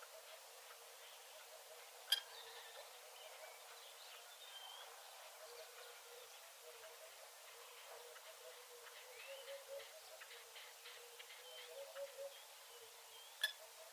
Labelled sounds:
Common Kestrel (Falco tinnunculus)